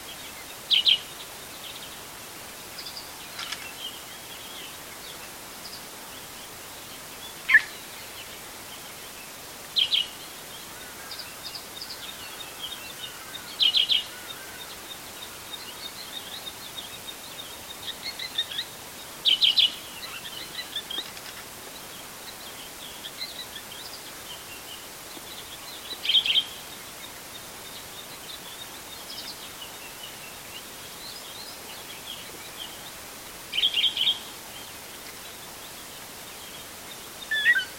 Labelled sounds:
Yellow-throated Bush Sparrow (Gymnoris superciliaris)
- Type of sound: call
- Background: Quailfinch (Ortygospiza atricollis)
- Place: Graaff-Reinet, Western District, Eastern Cape, South Africa
- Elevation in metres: 800
- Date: 2019-10-20 08:00